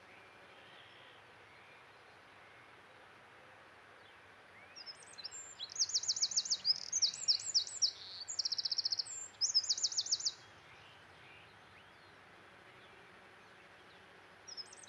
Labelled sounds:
Eurasian Wren (Troglodytes troglodytes)
- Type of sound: song